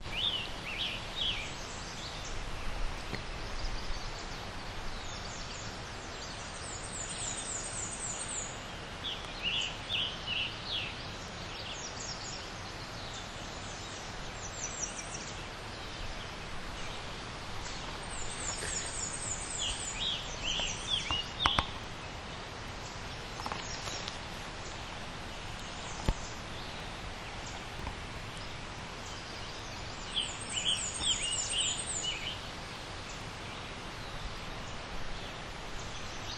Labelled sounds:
Scarlet Tanager (Piranga olivacea)
- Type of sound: song
- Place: Ten Mile River Scout Reservation, Narrowsburg, Tusten, New York, United States
- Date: 2011-05-21 7:00